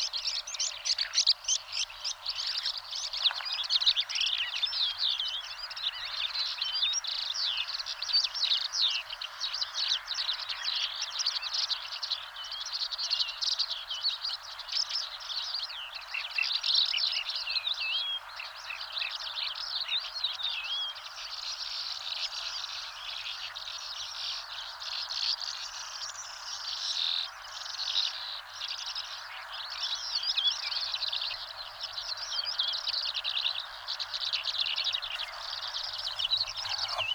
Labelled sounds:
Calandra Lark (Melanocorypha calandra)